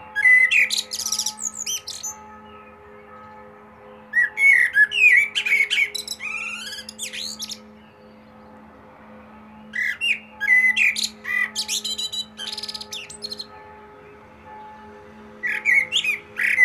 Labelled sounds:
Common Blackbird (Turdus merula)
- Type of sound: song